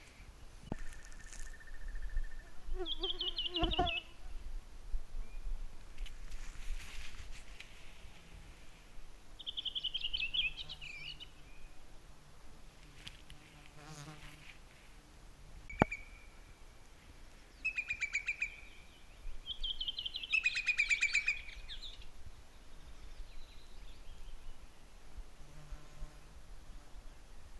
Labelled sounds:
Eurasian Whimbrel (Numenius phaeopus)